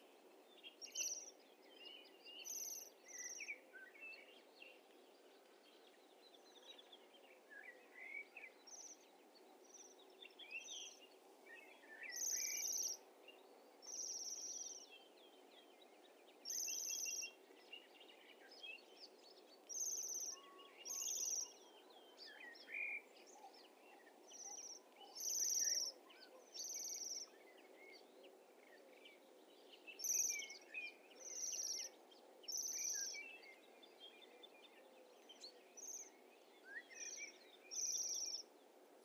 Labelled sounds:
Bohemian Waxwing (Bombycilla garrulus)
- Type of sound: call
- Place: Oder-Spree (near Spreenhagen), Brandenburg, Germany
- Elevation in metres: 40
- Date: 2020-04-05 06:44